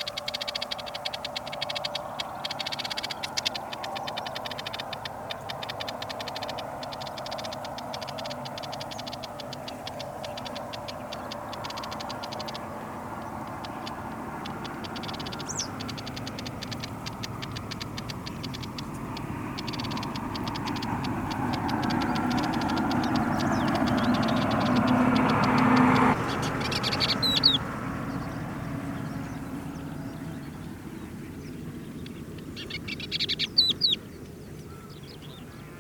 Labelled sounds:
Sykes's Warbler (Iduna rama)
- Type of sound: alarm call